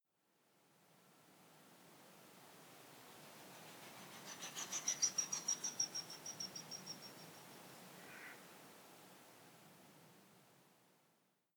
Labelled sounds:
Mallard (Anas platyrhynchos)
- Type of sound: wingbeats
- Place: Ida Gerhard, Netherlands
- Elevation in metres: 10
- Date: 2021-03-04 02:43